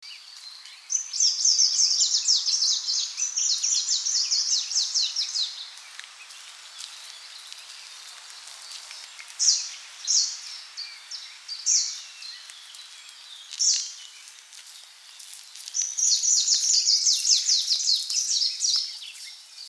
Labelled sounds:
Greenish Warbler (Phylloscopus trochiloides)
- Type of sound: call, song
- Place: Hel, pucki, pomorskie, Poland
- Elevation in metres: 10
- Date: 2018-06-02 07:00
- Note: same as XC420091